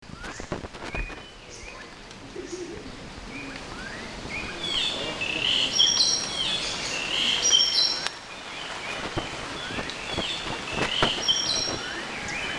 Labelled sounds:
Balicassiao (Dicrurus balicassius)
- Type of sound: song
- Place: Tanay, Rizal, Calabarzon, Philippines
- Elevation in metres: 480
- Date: 2017-10-29 07:29